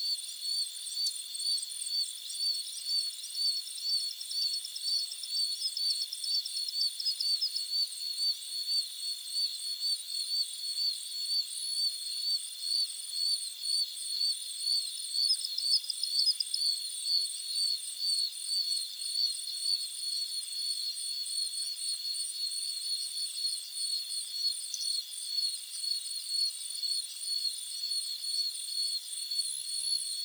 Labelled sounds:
Standard-winged Nightjar (Caprimulgus longipennis)